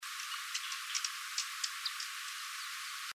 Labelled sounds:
Chiribiquete Emerald (Chlorostilbon olivaresi)
- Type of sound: call
- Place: Ciudad Pérdida/ Puerto Santander, Amazonas, Colombia
- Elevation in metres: 320
- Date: 2022-02-18 08:00